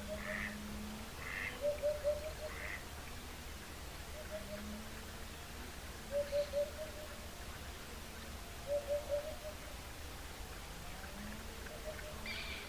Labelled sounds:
Eurasian Hoopoe (Upupa epops)
- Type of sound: song